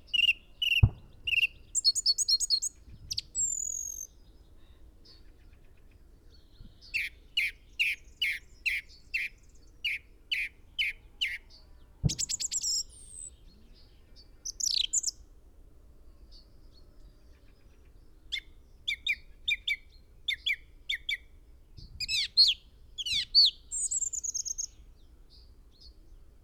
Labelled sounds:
Song Thrush (Turdus philomelos)
- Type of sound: song